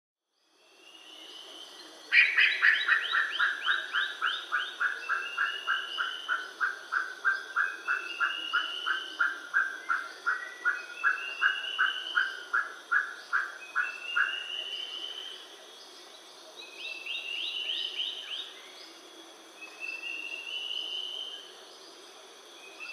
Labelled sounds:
Malayan Peacock-Pheasant (Polyplectron malacense)
- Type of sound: call
- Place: Kuala Terenggan area. Taman Negara, Pahang, Malaysia
- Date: 2014-06-03 13:30